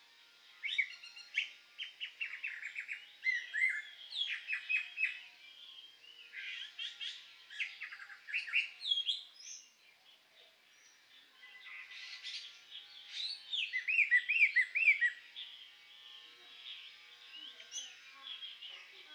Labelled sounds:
Chinese Blackbird (Turdus mandarinus)
- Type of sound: song